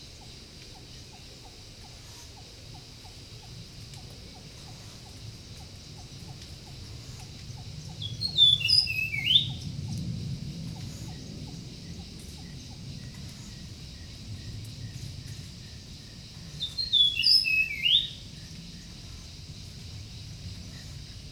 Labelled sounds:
Mountain Fulvetta (Alcippe peracensis)
- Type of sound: song